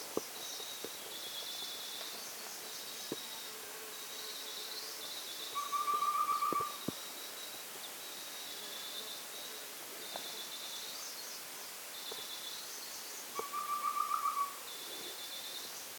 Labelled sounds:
Slender-billed Scimitar Babbler (Pomatorhinus superciliaris)
- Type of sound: call
- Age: adult
- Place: Mindat (near Ranlaung), Mindat, Chin State, Myanmar
- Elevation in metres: 2300
- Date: 2017-02-20 10:00